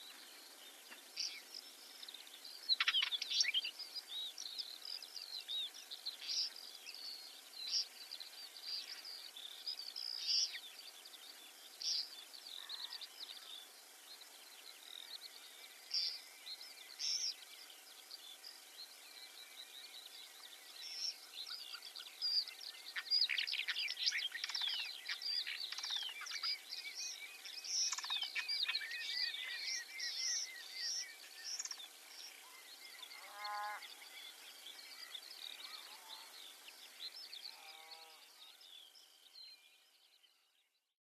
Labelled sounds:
Northern Wheatear (Oenanthe oenanthe)
- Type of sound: song